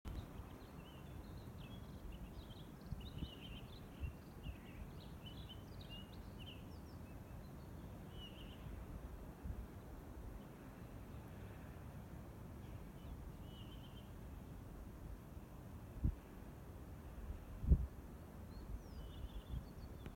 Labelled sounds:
Townsend's Solitaire (Myadestes townsendi)
- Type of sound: begging call, song, juvenile begging call, very unique. and adult singing
- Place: Lee Vining Canyon, Mono County, California, United States
- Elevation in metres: 2600
- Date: 2017-06-23 15:00